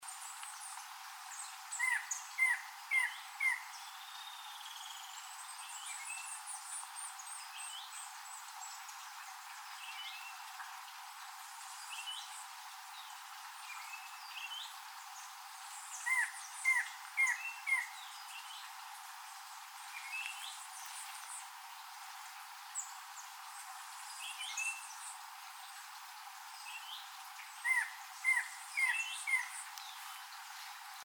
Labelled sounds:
Uniform Antshrike (Thamnophilus unicolor)
- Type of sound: song
- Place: km 50+733 Vía Antigua Florencia, Caquetá, Colombia
- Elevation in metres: 1500
- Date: 2021-12-02 09:00